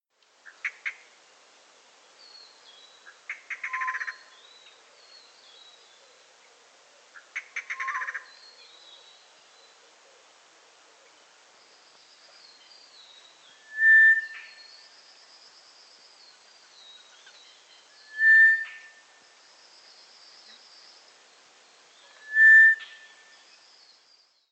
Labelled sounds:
Swamp Boubou (Laniarius bicolor)
- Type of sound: song
- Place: Nambwa Campsite / Island, Zambezi Region, Namibia
- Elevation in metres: 950
- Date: 1999-12-10 07:45